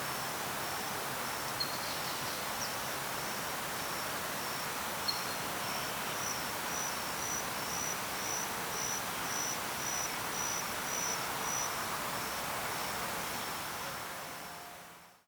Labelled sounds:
Little Grebe (Tachybaptus ruficollis)
- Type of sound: call